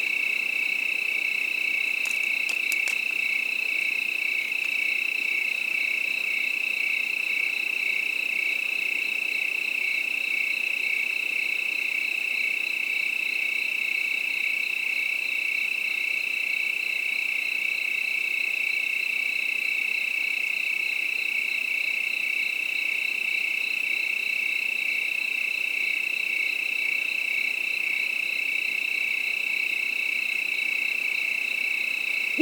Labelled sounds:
Great Horned Owl (Bubo virginianus)